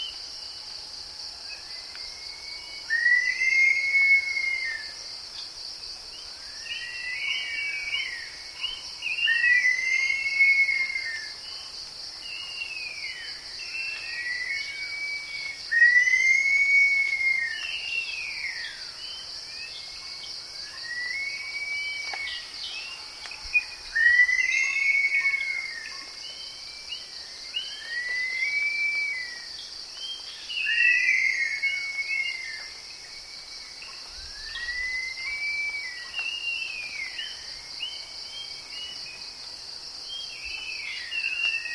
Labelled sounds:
Green-backed Kingfisher (Actenoides monachus)
- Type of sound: song